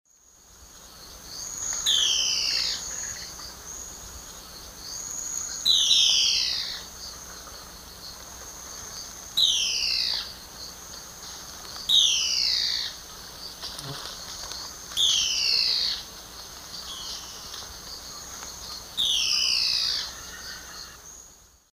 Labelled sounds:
Black-spotted Bare-eye (Phlegopsis nigromaculata)
- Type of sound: call
- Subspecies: nigromaculata
- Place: Sucumbíos: 'La Selva Jungle Lodge', n bank Río Napo, Ecuador
- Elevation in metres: 220